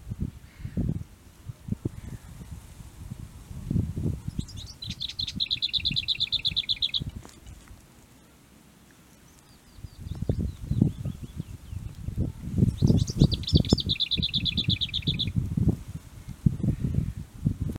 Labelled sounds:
Lesser Whitethroat (Curruca curruca)
- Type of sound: song